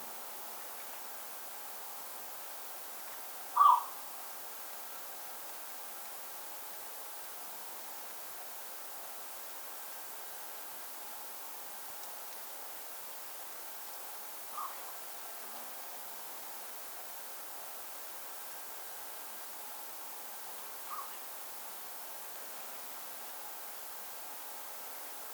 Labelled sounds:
Eurasian Bittern (Botaurus stellaris)
- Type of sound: flight call, nocturnal flight call
- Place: Ida Gerhard, Netherlands
- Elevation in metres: 10
- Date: 2020-08-10 04:48